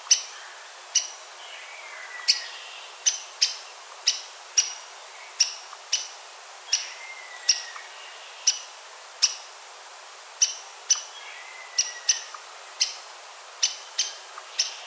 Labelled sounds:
Downy Woodpecker (Dryobates pubescens)